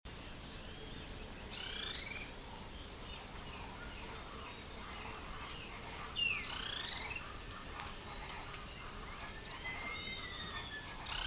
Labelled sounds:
Black-tailed Myiobius (Myiobius atricaudus)
- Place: Vereda Los Bohíos, Hacienda Tintiná, Cuenca río Tapias, Guadual y borde de cañada, Colombia
- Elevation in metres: 830
- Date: 2002-03-04